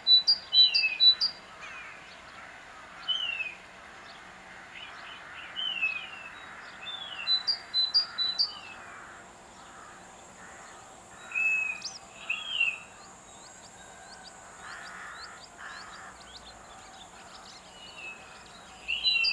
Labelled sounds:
Great Tit (Parus major)
- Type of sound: song